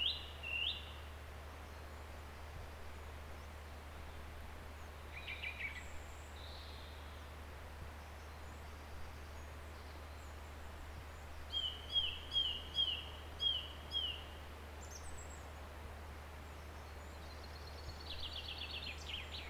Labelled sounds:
Song Thrush (Turdus philomelos)
- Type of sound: subsong